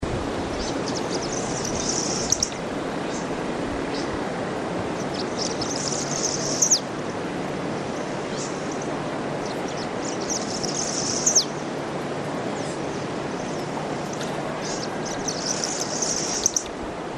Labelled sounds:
Blue-and-white Swallow (Pygochelidon cyanoleuca)
- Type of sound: song
- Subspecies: cyanoleuca
- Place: Parque Nacional Machalilla, Manabí, Ecuador
- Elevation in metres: 2
- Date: 2012-07-25 06:00
- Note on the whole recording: In background, it is possible to hear the sound of the waves crashing on the beach